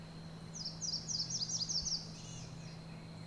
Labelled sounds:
Slate-throated Whitestart (Myioborus miniatus)
- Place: Serrania de Las Baldias, San Felix, Antioquia, Colombia
- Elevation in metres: 3100
- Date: 2022-08-24 10:30